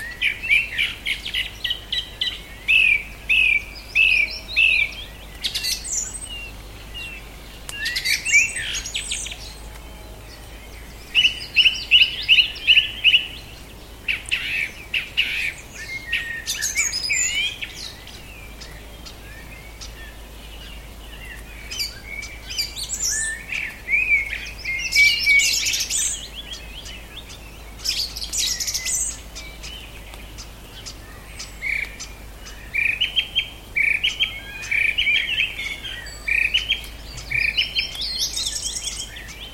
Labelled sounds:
Song Thrush (Turdus philomelos)
- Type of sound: song